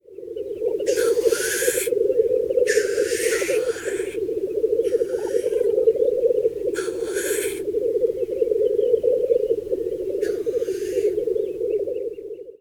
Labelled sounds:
Black Grouse (Lyrurus tetrix)
- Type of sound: song
- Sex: male
- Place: Tromsdalen, Verdal, Nord-Trøndelag, Norway
- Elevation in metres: 260
- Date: 2016-04-29 04:30